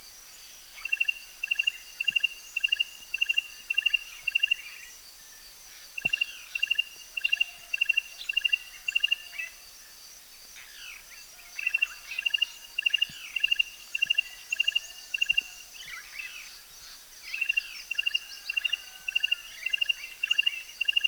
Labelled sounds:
Stierling's Wren-Warbler (Calamonastes stierlingi)
- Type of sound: song
- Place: Christon Bank, Zimbabwe
- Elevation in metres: 1400
- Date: 2018-12-01 07:00